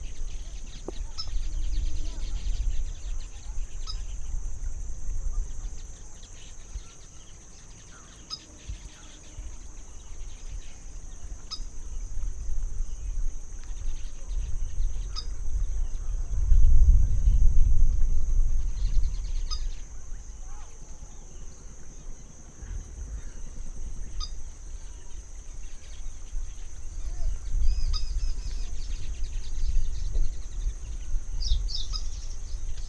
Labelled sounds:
Slaty-breasted Rail (Lewinia striata)
- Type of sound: call
- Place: Tirupati, Chittoor, Andhra Pradesh, India
- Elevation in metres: 120
- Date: 2019-01-20 17:30